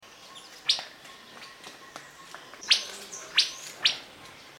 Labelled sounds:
Joyful Greenbul (Chlorocichla laetissima)
- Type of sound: call
- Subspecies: laetissima
- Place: Rondo Retreat (Lower garden), Kakamega Forest, Kenya
- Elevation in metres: 1600
- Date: 2016-11-15 06:30